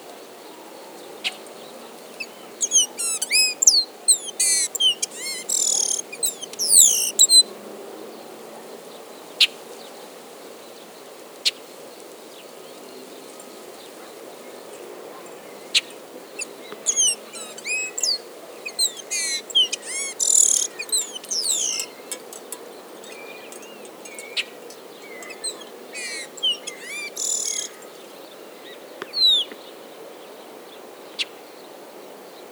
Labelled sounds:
Greyish Baywing (Agelaioides badius)
- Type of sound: call, song
- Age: adult
- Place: Campo Mourão, estado do Paraná., Brazil
- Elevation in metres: 500
- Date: 2021-11-11 17:00